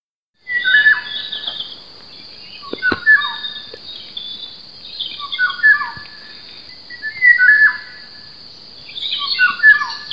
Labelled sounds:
Eurasian Golden Oriole (Oriolus oriolus)
- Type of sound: song
- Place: Albi, Tarn, Occitanie, France
- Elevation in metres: 240
- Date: 2018-06-05 15:30
- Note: En bordure d'un bois et champ